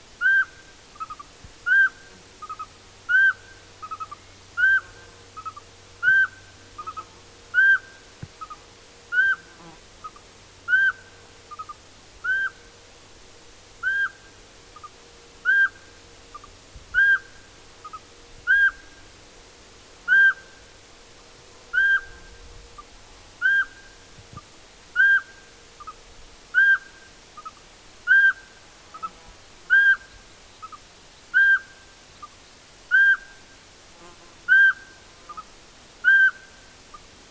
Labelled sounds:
Eurasian Pygmy Owl (Glaucidium passerinum)
- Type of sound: song